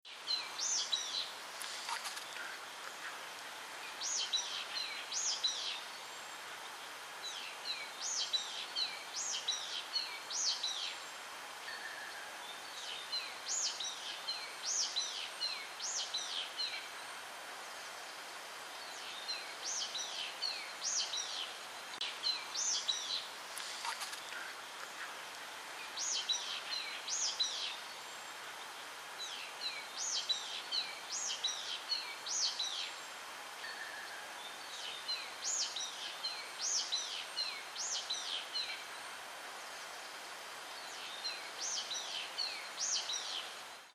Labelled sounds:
Great Tit (Parus major)
- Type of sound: subsong
- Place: h Germany D-Eriskircher Ried FN
- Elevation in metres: 400
- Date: 2012-02-25 17:12